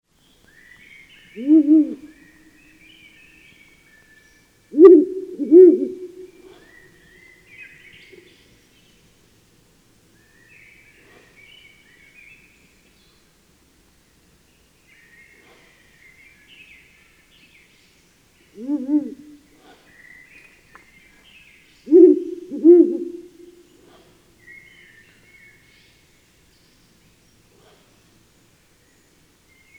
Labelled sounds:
Ural Owl (Strix uralensis)
- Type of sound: song
- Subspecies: macroura
- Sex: male
- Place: Gmina Bircza (near Bircza), przemyski, Województwo podkarpackie, Poland
- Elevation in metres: 280
- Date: 2017-03-09 17:50